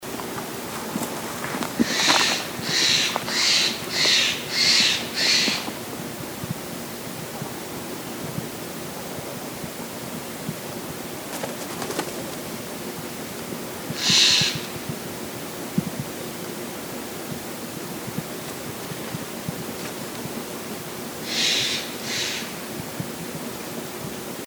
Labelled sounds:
Steller's Jay (Cyanocitta stelleri)
- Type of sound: call
- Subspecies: stelleri
- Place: British Columbia: Galley Bay, Desolation Sound, Canada
- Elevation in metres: 0
- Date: 2023-09-15 12:55
- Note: One of a pair